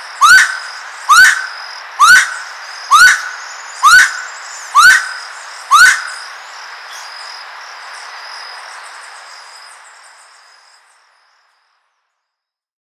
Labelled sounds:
Slaty-breasted Wood Rail (Aramides saracura)